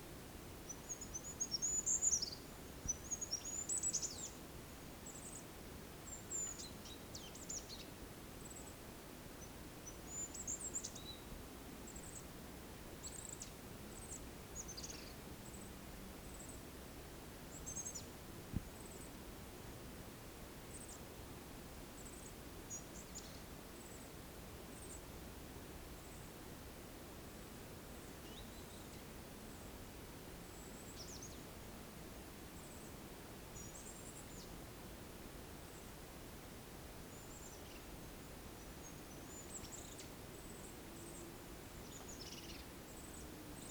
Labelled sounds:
Goldcrest (Regulus regulus)
- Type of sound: song